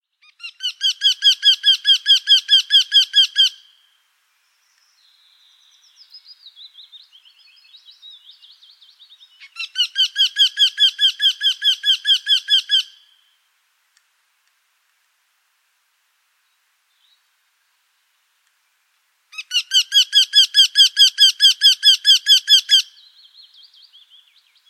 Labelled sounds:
Eurasian Wryneck (Jynx torquilla)
- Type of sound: song
- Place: Namsskogan, Nord-Trøndelag, Norway
- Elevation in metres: 280
- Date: 2018-05-28 04:00